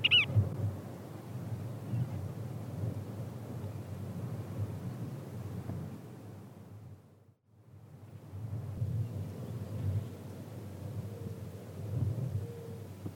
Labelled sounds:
Cassin's Kingbird (Tyrannus vociferans)
- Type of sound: song